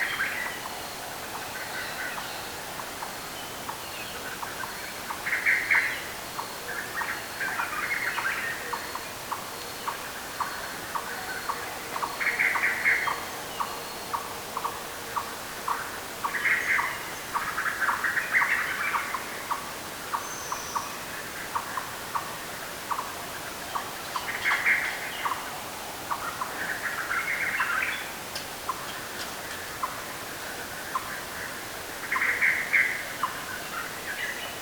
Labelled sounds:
Little Greenbul (Eurillas virens)
- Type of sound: song